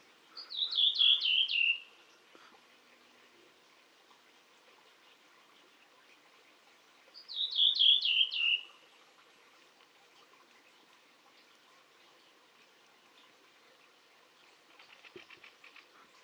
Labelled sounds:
Redwing (Turdus iliacus)
- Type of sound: song
- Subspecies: iliacus
- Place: Tähtvere Parish, Tartu maakond, Estonia
- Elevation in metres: 30
- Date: 2020-07-06 21:00